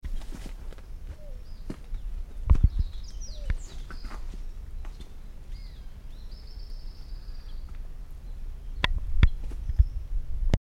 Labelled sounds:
Grey Elaenia (Myiopagis caniceps)
- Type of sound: song
- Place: Israelândia, Israelândia, Goiás, Brazil
- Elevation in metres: 420
- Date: 2017-04-27 07:20